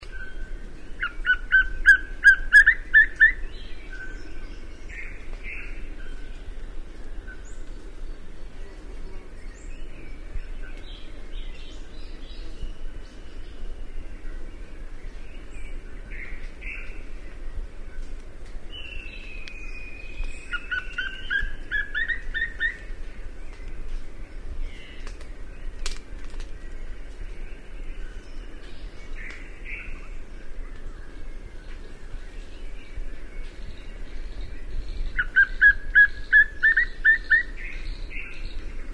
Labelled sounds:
Wing-barred Piprites (Piprites chloris)
- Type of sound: song
- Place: Intervales State Park. Bocanha and Lageado, Brazil
- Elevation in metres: 900
- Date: 2003-10-08 16:41
- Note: montane forest - after whistled imitation